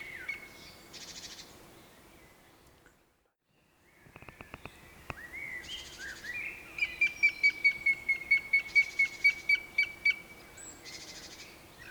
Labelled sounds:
Grey-headed Woodpecker (Picus canus)
- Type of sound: song